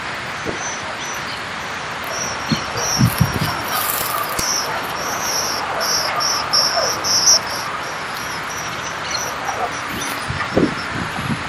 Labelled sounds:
Neotropical Palm Swift (Tachornis squamata)
- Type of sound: flight call, song
- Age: adult
- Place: Santa Rita do Novo Destino, Goiás, Chácara Jayrson, Brazil
- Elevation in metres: 500
- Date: 2020-11-08 8:22